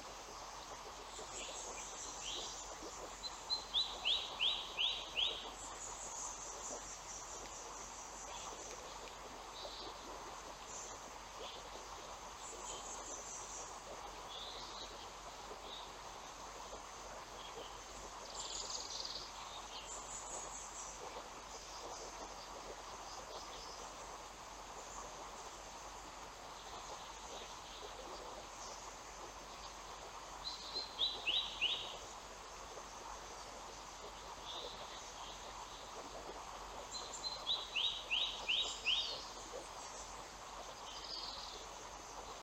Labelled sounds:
Lesser Cuckooshrike (Lalage fimbriata)